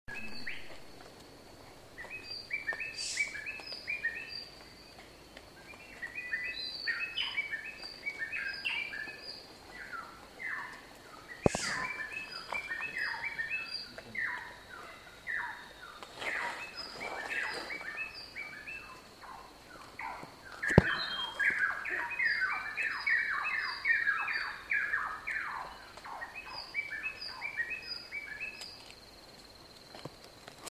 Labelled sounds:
Yellow-billed Honeyeater (Gymnomyza viridis)
- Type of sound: call
- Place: Des Vouex Peak Road, Fiji
- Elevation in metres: 750
- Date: 2013-09-15 10:30
- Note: Calling by track with Fiji Whistlers duetting nearby